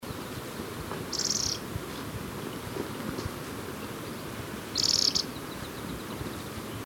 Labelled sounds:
Agile Tit-Tyrant (Uromyias agilis)
- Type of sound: call
- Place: Loja: Cerro Acanamá, Ecuador
- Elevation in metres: 3100
- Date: 1990-09-07